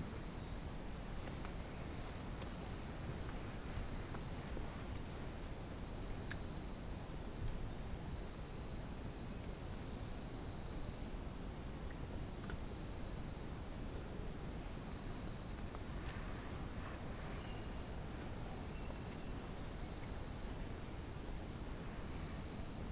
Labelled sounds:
Western Parotia (Parotia sefilata)
- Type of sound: call